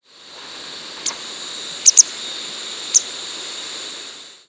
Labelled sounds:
Grey Wagtail (Motacilla cinerea)
- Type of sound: call
- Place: Danum Valley Field Centre, Danum Valley, Sabah, Borneo, Malaysia
- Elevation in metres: 160
- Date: 2013-12-27 15:59